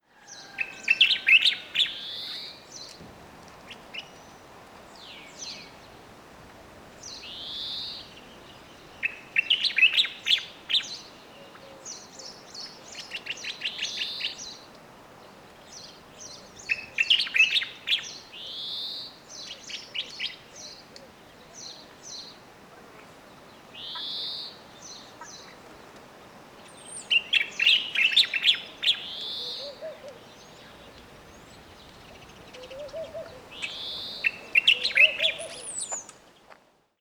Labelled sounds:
Common Bulbul (Pycnonotus barbatus)
- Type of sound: song
- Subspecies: barbatus
- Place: Mazzouna, Sidi Bou Zid, Tunisia
- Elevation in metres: 120
- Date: 2016-02-11 16:35